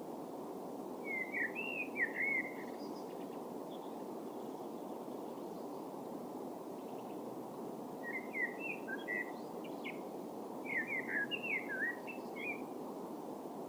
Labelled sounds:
Common Blackbird (Turdus merula)
- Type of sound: song